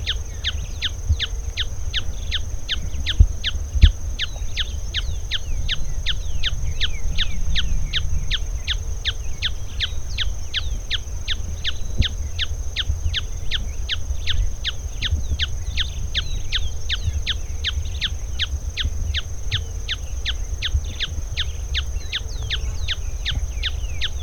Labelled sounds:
Planalto Tapaculo (Scytalopus pachecoi)
- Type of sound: song